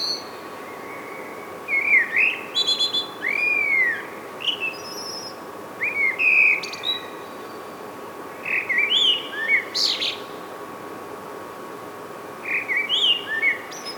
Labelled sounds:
Common Blackbird (Turdus merula)
- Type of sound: song